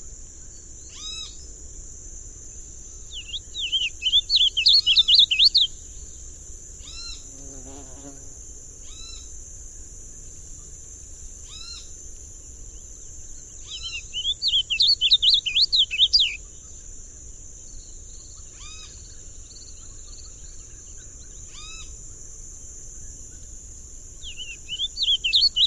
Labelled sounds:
Grey-crowned Yellowthroat (Geothlypis poliocephala)
- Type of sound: song